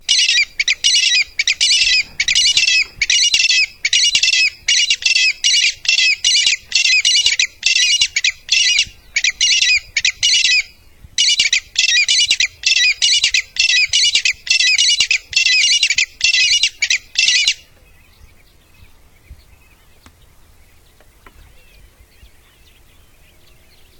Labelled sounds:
Orange River Francolin (Scleroptila gutturalis)
- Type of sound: call
- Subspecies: levalliantoides
- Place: Heidelberg, Sedibeng, Gauteng, South Africa
- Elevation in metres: 1600
- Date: 2010-05-29 07:00